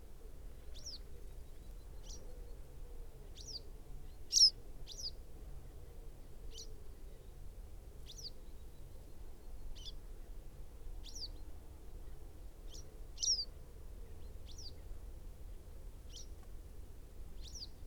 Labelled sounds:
Western Yellow Wagtail (Motacilla flava)